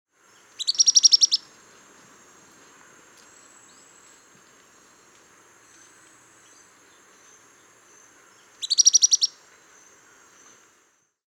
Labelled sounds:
Blue-crowned Manakin (Lepidothrix coronata)
- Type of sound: call
- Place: Pipeline road, Panama
- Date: 2015-02-21 17:30